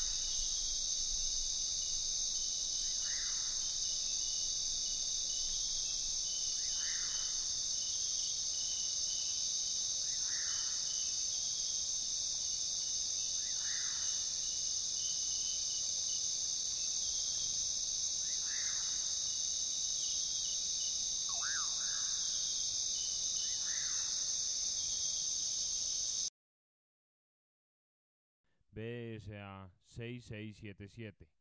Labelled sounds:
Pauraque (Nyctidromus albicollis)